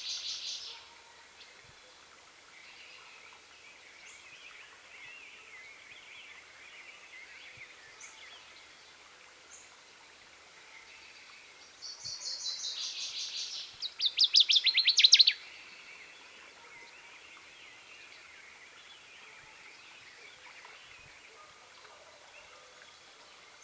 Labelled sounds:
Northern Waterthrush (Parkesia noveboracensis)
- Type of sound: song